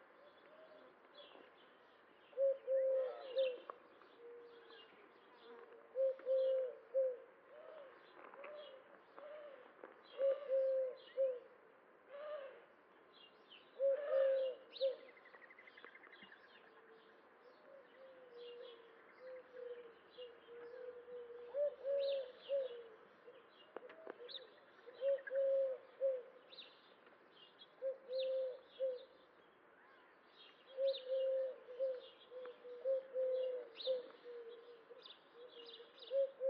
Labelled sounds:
Eurasian Collared Dove (Streptopelia decaocto)